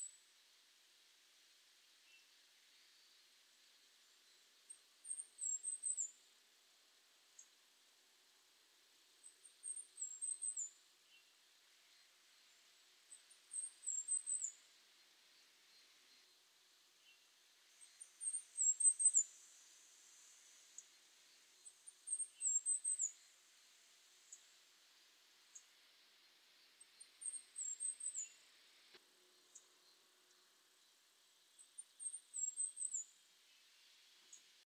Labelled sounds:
Chestnut-crowned Warbler (Phylloscopus castaniceps)
- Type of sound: song